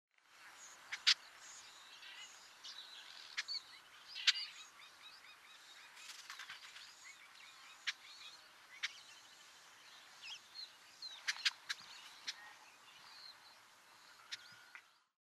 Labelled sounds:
White-tailed Swallow (Hirundo megaensis)
- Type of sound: call
- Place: South of Yabello, Ethiopia
- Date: 2015-12-15 12:00